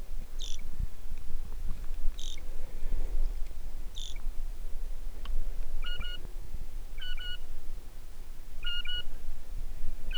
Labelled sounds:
Loggerhead Shrike (Lanius ludovicianus)
- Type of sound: call
- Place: Boy Scout Trailhead (near Twentynine Palms), San Bernardino County, California, United States
- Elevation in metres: 1200
- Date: 2023-01-21 07:00